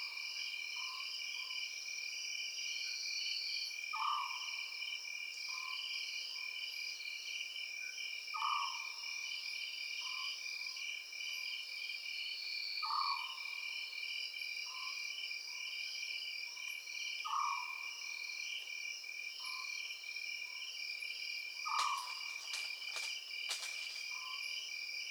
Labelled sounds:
African Scops Owl (Otus senegalensis)
- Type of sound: call